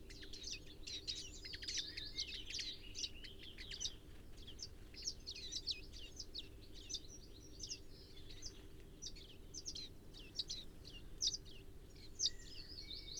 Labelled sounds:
Common Linnet (Linaria cannabina)
- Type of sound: call